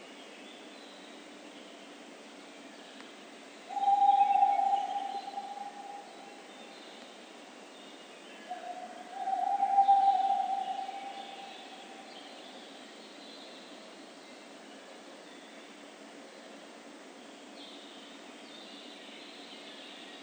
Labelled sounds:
Tawny Owl (Strix aluco)
- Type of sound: song